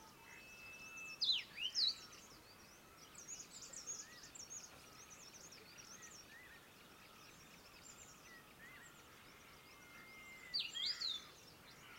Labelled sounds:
Brown-flanked Bush Warbler (Horornis fortipes)
- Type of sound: call, song
- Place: Fakim, Kiphire, Nagaland, India
- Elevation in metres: 1900
- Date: 2015-04-16 05:30